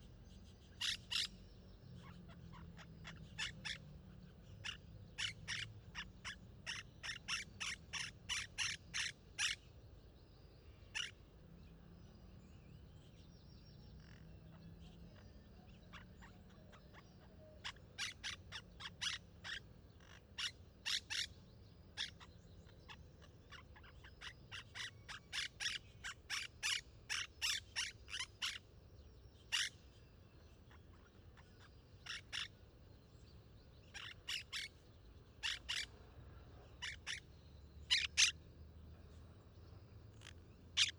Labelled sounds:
Monk Parakeet (Myiopsitta monachus)
- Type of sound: call